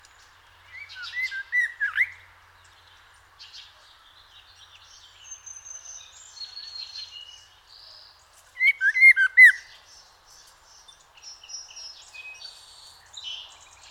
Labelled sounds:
Blue Mockingbird (Melanotis caerulescens)
- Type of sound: song
- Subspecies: caerulescens
- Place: Mx, Distrito Federal, Lomas de Bezares, Calle Colina, Mexico
- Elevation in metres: 2400
- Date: 2019-02-24 09:30